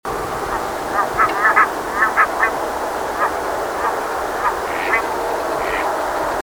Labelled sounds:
Barnacle Goose (Branta leucopsis)
- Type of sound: call, flight call, nocturnal flight call
- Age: adult
- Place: Great Britain, Highland Council, Scotland, United Kingdom
- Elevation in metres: 240
- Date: 2020-05-08 23:50
- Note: Flyover birds calling at night